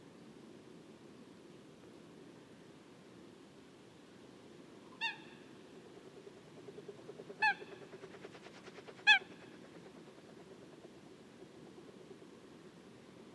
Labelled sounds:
Eurasian Coot (Fulica atra)
- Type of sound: flight call, nocturnal flight call
- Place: Goeree-Overflakkee (near Ooltgensplaat), Goeree-Overflakkee, Zuid-Holland, Netherlands
- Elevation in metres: 0
- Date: 2021-06-15 00:25